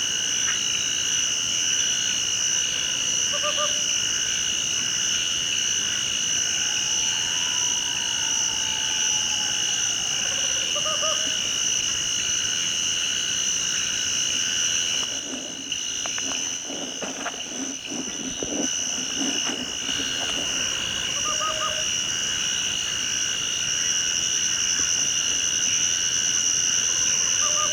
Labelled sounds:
Tropical Screech Owl (Megascops choliba)
- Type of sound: song